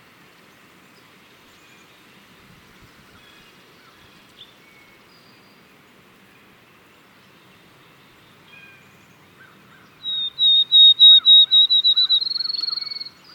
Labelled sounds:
Field Sparrow (Spizella pusilla)
- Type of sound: song